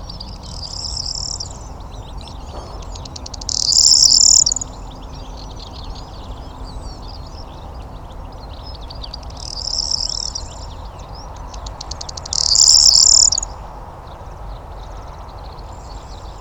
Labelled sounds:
Corn Bunting (Emberiza calandra)
- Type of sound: song